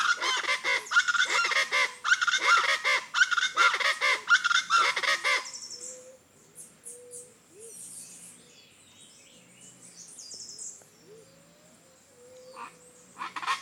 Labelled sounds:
Rufous-vented Chachalaca (Ortalis ruficauda)
- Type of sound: call